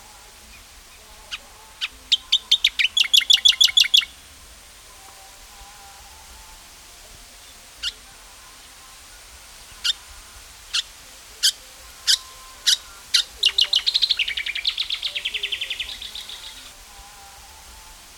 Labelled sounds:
Striated Grassbird (Megalurus palustris)
- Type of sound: song
- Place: Tha Ruea, Pak Phli District, Nakhon Nayok, Thailand
- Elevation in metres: 0
- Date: 2018-05-05 14:30